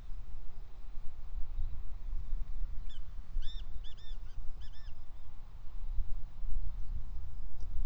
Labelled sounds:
Black Francolin (Francolinus francolinus)
- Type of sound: song
- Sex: male
- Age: adult
- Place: Paphos, Paphos, Cyprus
- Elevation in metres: 0
- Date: 2023-03-31 07:00